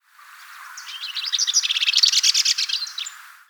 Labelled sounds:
Black-chinned Siskin (Spinus barbatus)
- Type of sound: song
- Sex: male
- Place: Tranque Pitama, Chile
- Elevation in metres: 320
- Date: 2015-09-19 16:00
- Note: Male singing